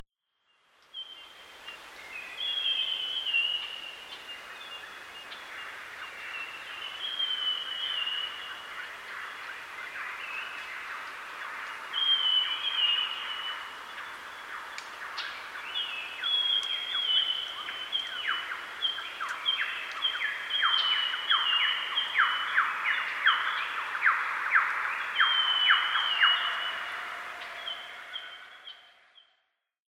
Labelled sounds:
Russet-tailed Thrush (Zoothera heinei)
- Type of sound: song
- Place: Bril Bril, New South Wales, Australia
- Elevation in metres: 380
- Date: 2015-05-25 07:00